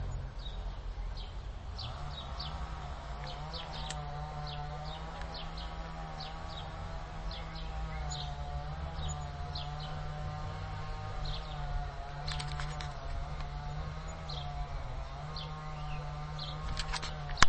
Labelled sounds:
House Sparrow (Passer domesticus)
- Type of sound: call, song
- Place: Gmina Kęty (near Kęty), Powiat oświęcimski, Małopolskie, Poland
- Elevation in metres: 280
- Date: 2019-04-18 11:30
- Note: birds making calls and singing from bushes